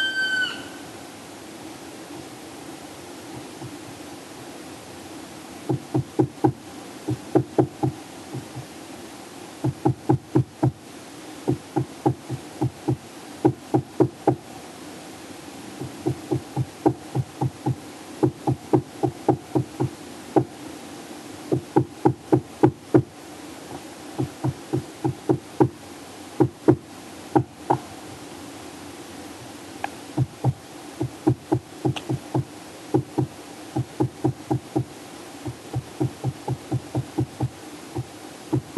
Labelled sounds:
Black Woodpecker (Dryocopus martius)
- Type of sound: drumming